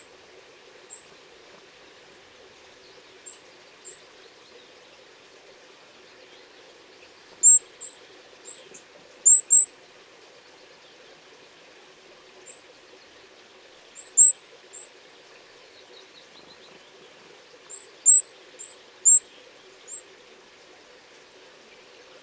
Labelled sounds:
Goldcrest (Regulus regulus)
- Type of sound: alarm call